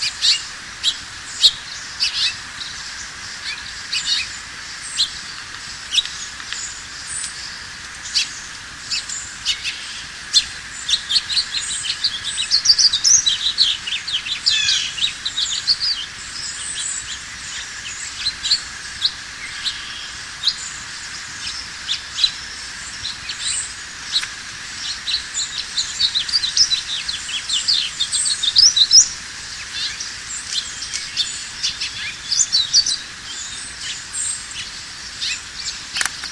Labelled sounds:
House Finch (Haemorhous mexicanus)
- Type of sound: song